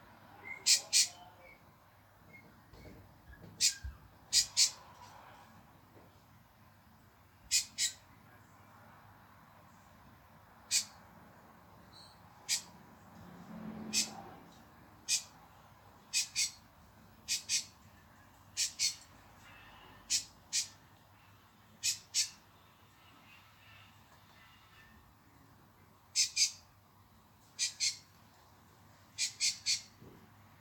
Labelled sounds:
Brown Honeyeater (Lichmera indistincta)
- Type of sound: call
- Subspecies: ocularis
- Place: Aspley, Brisbane City, Queensland, Australia
- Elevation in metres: 30
- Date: 2020-04-26 11:02
- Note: appears to be contact call, made to mate which was foraging in a nearby tree (which had also been making the exact same call, prior to recording)